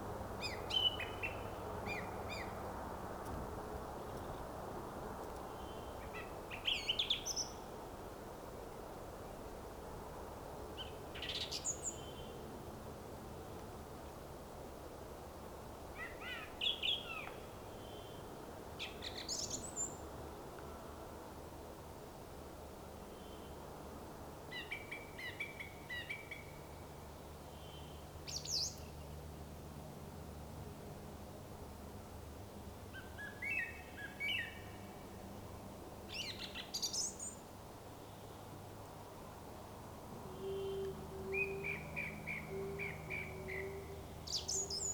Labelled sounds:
Song Thrush (Turdus philomelos)
- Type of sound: song